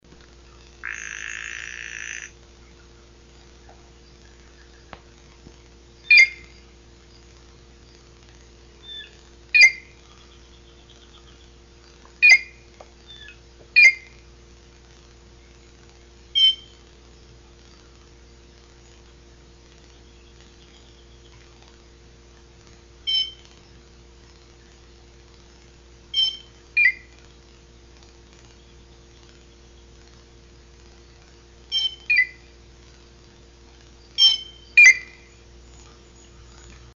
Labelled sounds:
White-naped Jay (Cyanocorax cyanopogon)
- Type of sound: song
- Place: Icapuí, Ceará State, Brazil
- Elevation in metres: 40
- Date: 2005-05-28 07:30